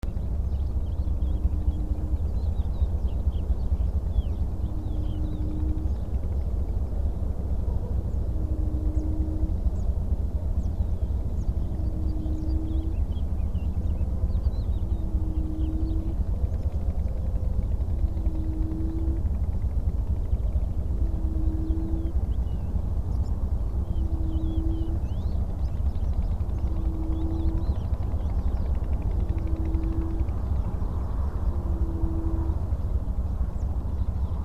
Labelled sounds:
Common Buttonquail (Turnix sylvaticus)
- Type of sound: song
- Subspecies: sylvaticus
- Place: sidi moussa-oualidia, el jadida, marruecos, Morocco
- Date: 2017-06-19